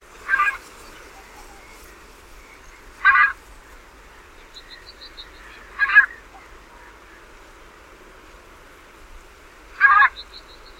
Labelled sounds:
Greylag Goose (Anser anser)
- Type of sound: flight call
- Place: Oulunsalo, Oulu, Finland
- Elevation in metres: 0
- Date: 2011-04-16 06:00